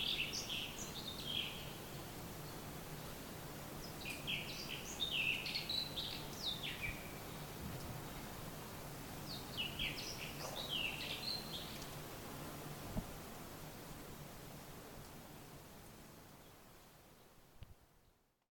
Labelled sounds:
Blue Rock Thrush (Monticola solitarius)
- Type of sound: song